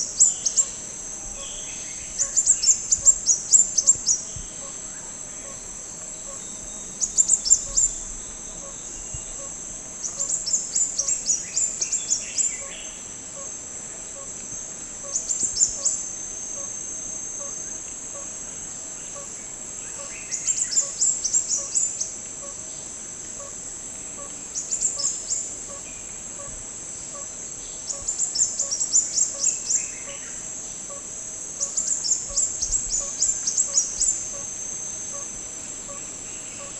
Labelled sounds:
Crimson Sunbird (Aethopyga siparaja)
- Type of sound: song